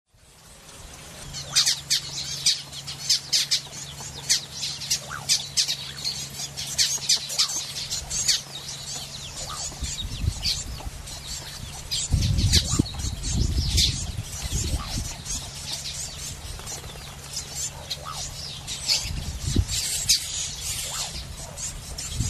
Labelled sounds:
Croaking Ground Dove (Columbina cruziana)
- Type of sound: song
- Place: Isla Costa Rica, Archipiélago de Jambelí, El Oro, Peru
- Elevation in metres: 2
- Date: 2012-07-27 11:00